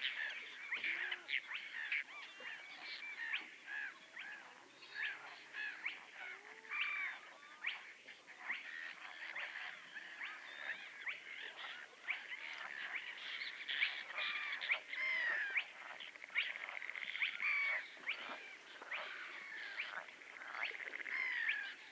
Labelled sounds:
Spotted Crake (Porzana porzana)
- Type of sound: song